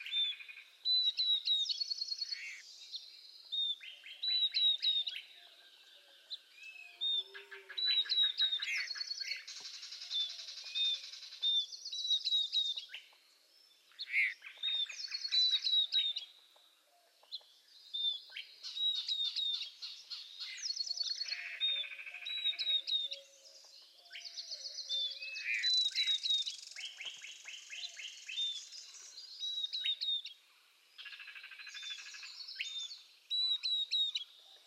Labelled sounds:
Northern Beardless Tyrannulet (Camptostoma imberbe)
- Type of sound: dawn song